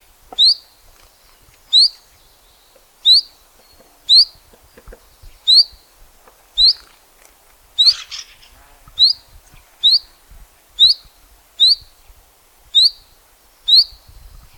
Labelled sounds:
Common Chiffchaff (Phylloscopus collybita)
- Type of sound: call
- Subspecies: collybita
- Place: Grabs SG, Switzerland
- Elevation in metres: 1550
- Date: 2010-07-31 08:30
- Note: breeding bird, carrying food to the nest